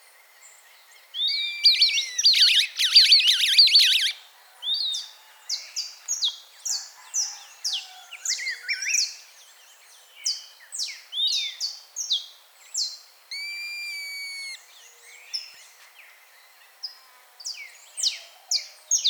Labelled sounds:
Rusty-margined Flycatcher (Myiozetetes cayanensis)
- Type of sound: song
- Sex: female, male
- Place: Mana Dulce, Cundinamarca, Colombia
- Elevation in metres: 380
- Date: 2020-03-29 16:30